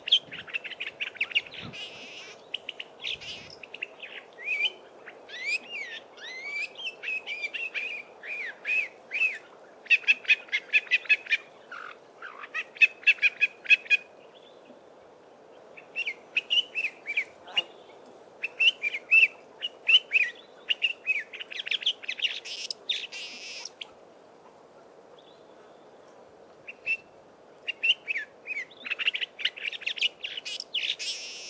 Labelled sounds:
Southern Fiscal (Lanius collaris)
- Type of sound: imitation, song
- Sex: male
- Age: adult
- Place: Makana Local Municipality (near Makhanda), Western District, Eastern Cape, South Africa
- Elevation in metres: 440
- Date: 2022-07-02 09:30
- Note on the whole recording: Male fiscal singing and mimicking from the top of an Acacia tree on the edge of woodland. It mimics many of the local birds in that area in this sound clip